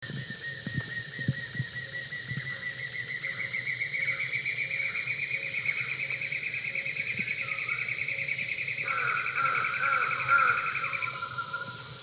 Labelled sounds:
Black-and-yellow Broadbill (Eurylaimus ochromalus)
- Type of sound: call
- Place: Gomantong Caves, Kinabatangan, Sabah, Malaysia
- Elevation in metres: 30
- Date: 2014-09-18 15:30